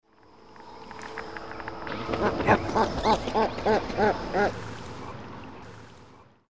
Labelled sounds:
American White Ibis (Eudocimus albus)
- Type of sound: call
- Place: Manabí: S of San Vicente, Ecuador
- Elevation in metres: 0